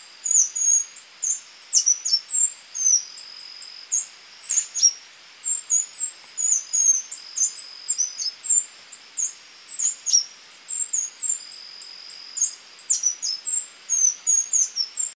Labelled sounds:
Sooty-faced Finch (Arremon crassirostris)
- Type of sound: song